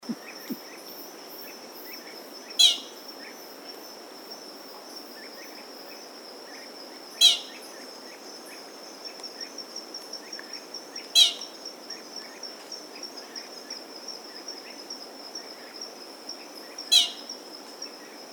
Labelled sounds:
Kinglet Manakin (Machaeropterus regulus)
- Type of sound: call
- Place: Reserva Ecológica de Guapiaçu, RJ, Brazil
- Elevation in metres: 180
- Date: 2006-05-15 08:30
- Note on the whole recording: a male